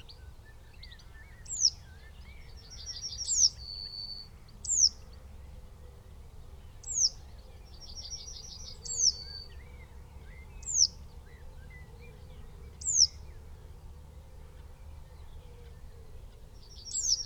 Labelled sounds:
Western Yellow Wagtail (Motacilla flava)